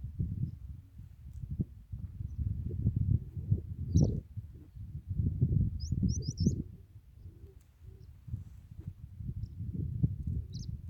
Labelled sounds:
Horned Lark (Eremophila alpestris)